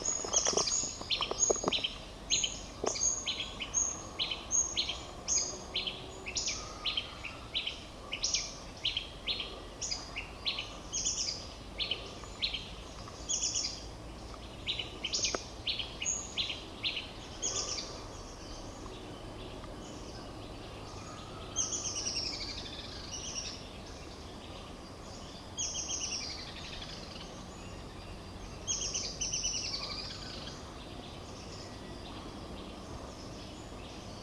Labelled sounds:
Dusky Myzomela (Myzomela obscura)
- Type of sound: call
- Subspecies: harterti
- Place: Cassowary House, Kuranda, Queensland, Australia
- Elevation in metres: 360
- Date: 2017-07-20 06:30